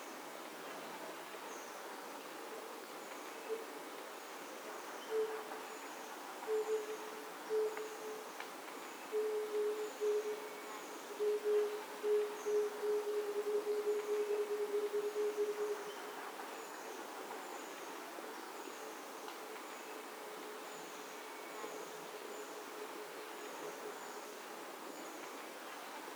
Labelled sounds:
Tambourine Dove (Turtur tympanistria)
- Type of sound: song